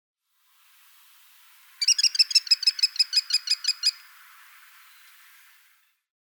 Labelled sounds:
American Kestrel (Falco sparverius)
- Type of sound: flight call
- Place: Otay Lakes, San Diego Co., California, United States
- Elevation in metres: 140
- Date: 2013-02-01 09:12